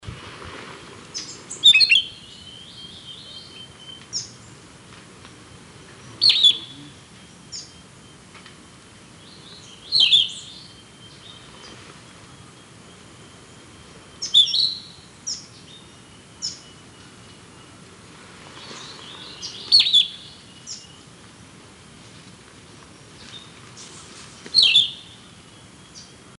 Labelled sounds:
Andean Solitaire (Myadestes ralloides)
- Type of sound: song
- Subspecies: venezuelensis
- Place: Napo: Cord. de los Guacamayos (1700-1800 m), Ecuador
- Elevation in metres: 1700
- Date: 1992-09-15